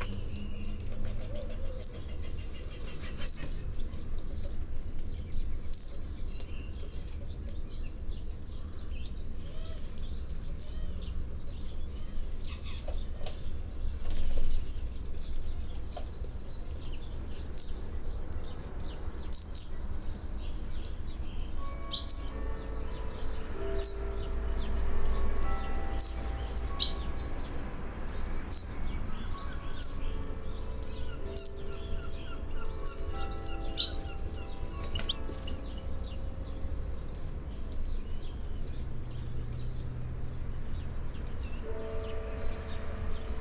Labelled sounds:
Dunnock (Prunella modularis)
- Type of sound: call